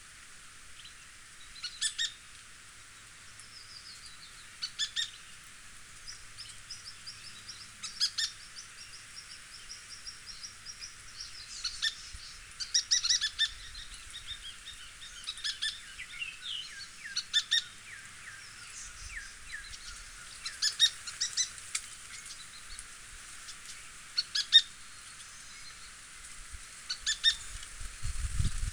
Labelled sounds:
White-whiskered Spinetail (Synallaxis candei)
- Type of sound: song
- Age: adult
- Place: Taratara, Venezuela
- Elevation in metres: 40
- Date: 2023-03-16 08:00